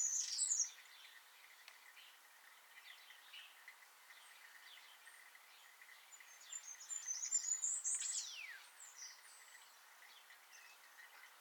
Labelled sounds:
Goldcrest (Regulus regulus)
- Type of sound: song